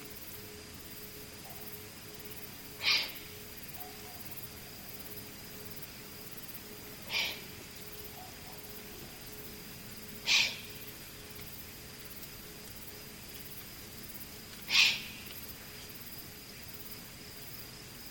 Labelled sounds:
Eurasian Eagle-Owl (Bubo bubo)
- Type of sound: call